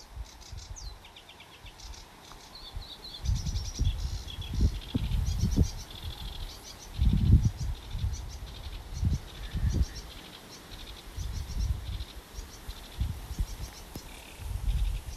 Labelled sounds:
Sedge Warbler (Acrocephalus schoenobaenus)
- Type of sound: song